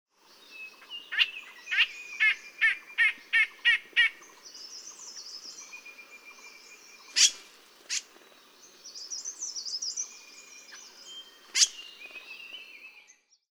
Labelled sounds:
White-throated Bulbul (Alophoixus flaveolus)
- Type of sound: call
- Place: Eagle Nest, Sessni area and lower, Arrunachal Pradesh, India
- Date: 2018-04-02 07:30